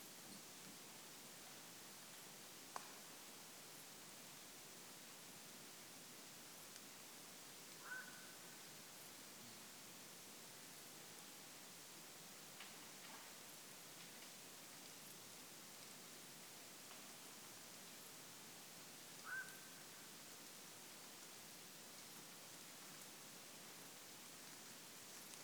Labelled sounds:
Black-crowned Night Heron (Nycticorax nycticorax)
- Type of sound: nocturnal flight call